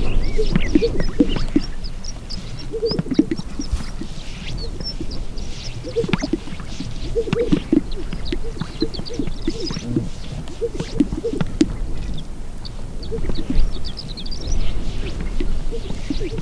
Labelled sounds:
Sage Grouse (Centrocercus urophasianus)
- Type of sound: song